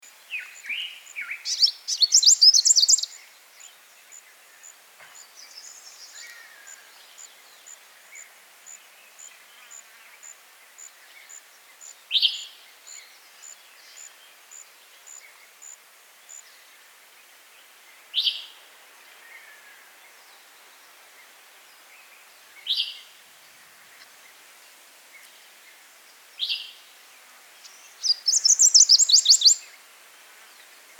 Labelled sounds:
White-bellied Sunbird (Cinnyris talatala)
- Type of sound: song
- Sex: male
- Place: Mkhuze Game Reserve, Kwazulu-Natal, South Africa
- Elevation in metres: 120
- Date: 2019-11-05 17:05